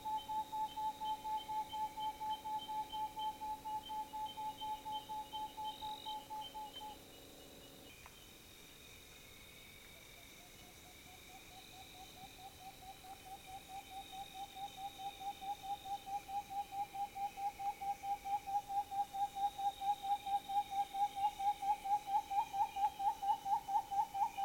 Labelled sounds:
Rufescent Screech Owl (Megascops ingens)
- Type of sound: song